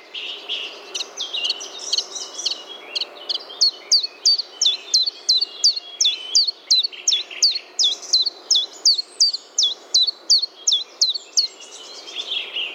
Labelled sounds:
Common Chiffchaff (Phylloscopus collybita)